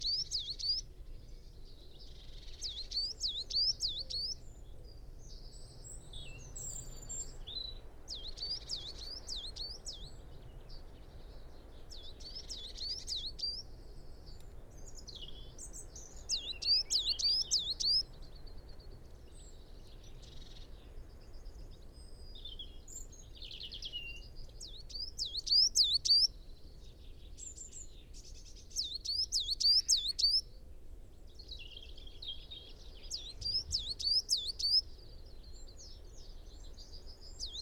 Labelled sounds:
Coal Tit (Periparus ater)
- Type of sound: song
- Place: Ryedale District (near West Lutton), North Yorkshire, England, United Kingdom
- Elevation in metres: 90
- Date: 2015-03-13 06:46